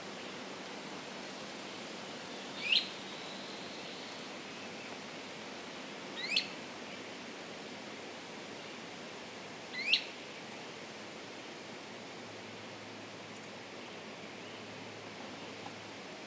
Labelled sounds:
Great Crested Flycatcher (Myiarchus crinitus)
- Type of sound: call